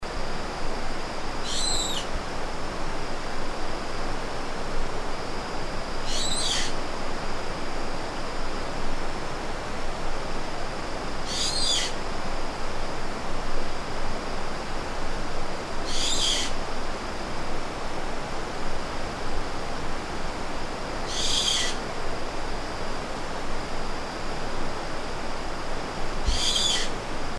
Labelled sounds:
Sulawesi Masked Owl (Tyto rosenbergii)
- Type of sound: song
- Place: Sulawesi; Sedoa Valley, Indonesia
- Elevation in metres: 1200
- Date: 2011-08-09 19:10